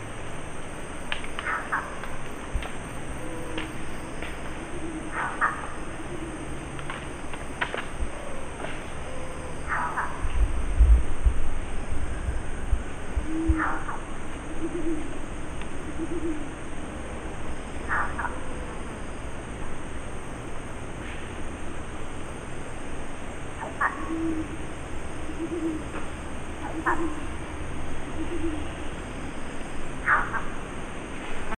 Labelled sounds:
Yellow-faced Myna (Mino dumontii)
- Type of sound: call